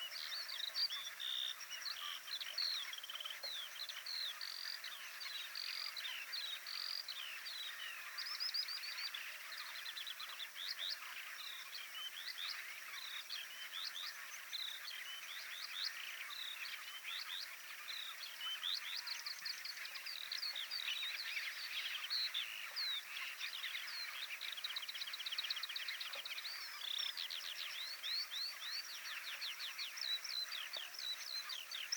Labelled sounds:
Eurasian Skylark (Alauda arvensis)
- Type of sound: song